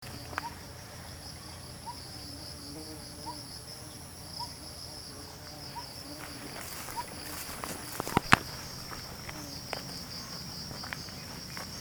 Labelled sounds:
Coppersmith Barbet (Psilopogon haemacephalus)
- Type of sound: song
- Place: Puerto Galera, Oriental Mindoro, MIMAROPA, Philippines
- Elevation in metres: 340
- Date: 2016-10-10 07:00